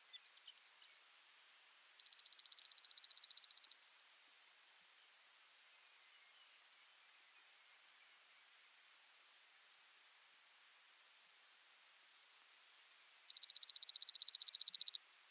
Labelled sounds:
Brewer's Sparrow (Spizella breweri)
- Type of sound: song